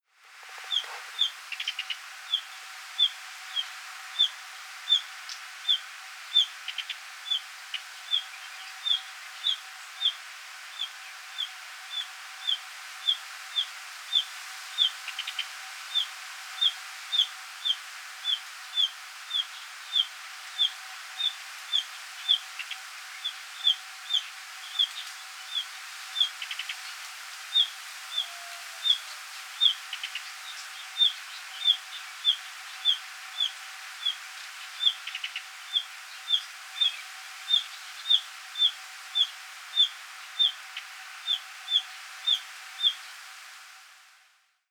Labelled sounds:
Green-backed Flycatcher (Ficedula elisae)
- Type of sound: alarm call
- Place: 'Prison Trees', Nanpu, Tangshan, Hebei Province, China
- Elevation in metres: 0
- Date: 2018-05-16 10:00